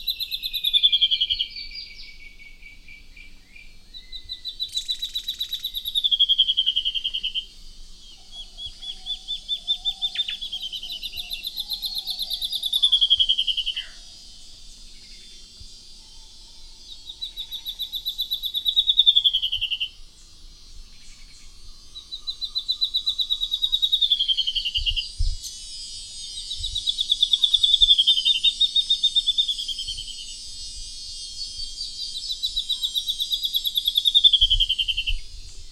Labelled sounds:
Rufous-faced Antbird (Myrmelastes rufifacies)
- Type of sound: song